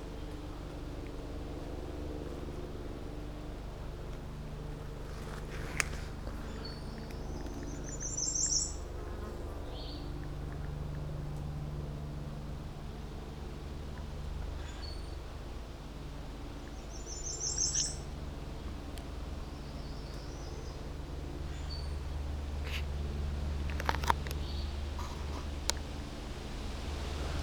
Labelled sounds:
American Redstart (Setophaga ruticilla)
- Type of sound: song